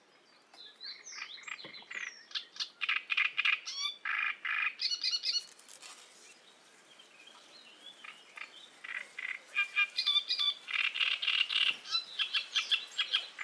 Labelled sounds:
Great Reed Warbler (Acrocephalus arundinaceus)
- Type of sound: song